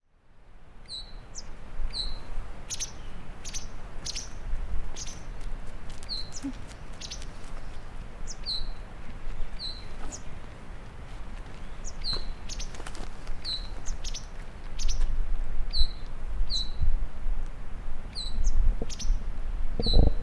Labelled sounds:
White Wagtail (Motacilla alba)
- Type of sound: call, flight call
- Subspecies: personata
- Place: Jyrgalan - area around village, Kyrgyzstan
- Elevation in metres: 2300
- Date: 2022-07-15 10:00